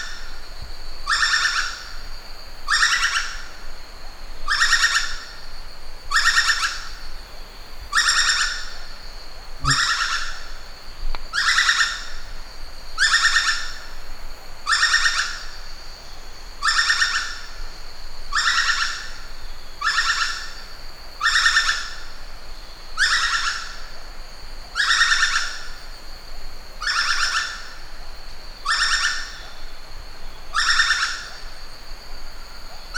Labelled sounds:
Great Slaty Woodpecker (Mulleripicus pulverulentus)
- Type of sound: call